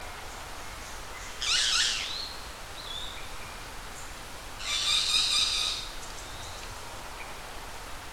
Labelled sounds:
Boat-billed Flycatcher (Megarynchus pitangua)
- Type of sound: call
- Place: Chapada dos Guimaraes, Mato Grosso, Brazil
- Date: 2005-07-19 15:00
- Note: ID certainty 100%. (Archiv. tape 371 side B track 8 seq. A)